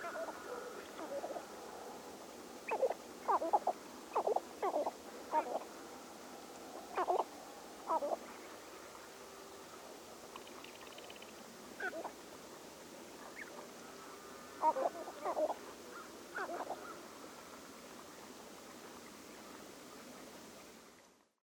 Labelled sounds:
Sharp-tailed Grouse (Tympanuchus phasianellus)
- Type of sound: call